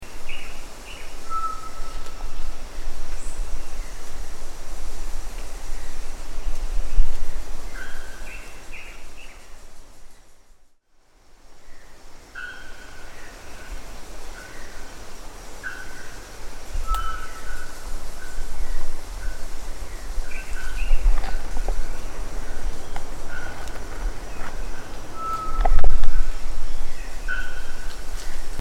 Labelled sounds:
Solitary Tinamou (Tinamus solitarius)
- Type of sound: song
- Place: Reserva Ecológica de Guapi Açu (REGUA), RJ, Brazil
- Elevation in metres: 30
- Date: 2014-09-14 07:18
- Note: Haunting, isolated toots of typical song, with a bit of handling noise. Silence gap spans over 90 seconds. Signal amplified several dB